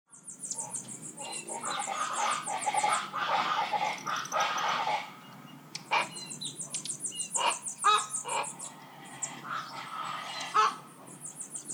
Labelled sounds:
Colombian Chachalaca (Ortalis columbiana)
- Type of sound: alarm call, call
- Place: RNA Arrierito Antioqueño, Anorí, Antioquia, Colombia
- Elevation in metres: 1200
- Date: 2017-01-21 15:05
- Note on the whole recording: Habitat: garden, secondary forest